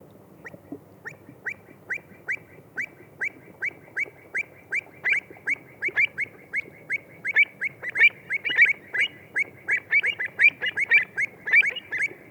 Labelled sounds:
Pied Avocet (Recurvirostra avosetta)
- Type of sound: call
- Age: adult
- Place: Cresswell Pond, Northumberland, England, United Kingdom
- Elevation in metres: 0
- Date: 2019-04-12 04:30
- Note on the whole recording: greeting and close contact calls between two pairs; unmodified recording